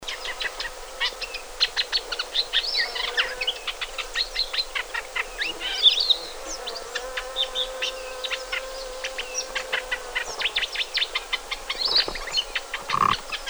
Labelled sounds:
African Reed Warbler (Acrocephalus baeticatus)
- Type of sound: song
- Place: Bale, Oromia, Ethiopia
- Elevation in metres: 1700
- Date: 2011-11-08 08:27
- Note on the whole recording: Bird not seen, ID can be challenged but without doubt an Acrocephalus